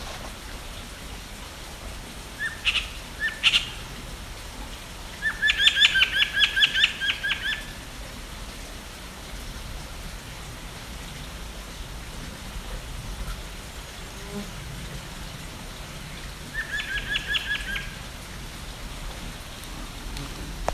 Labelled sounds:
Canada Jay (Perisoreus canadensis)
- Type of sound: call
- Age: juvenile
- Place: Roaring Brook Road, Dixville, Coos County, New Hampshire, United States
- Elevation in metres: 750
- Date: 2020-06-11 13:00
- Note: This was a lone juvenile Canada Jay, flying from one side of the trail to another vocalizing. Recorded with the iPhone SE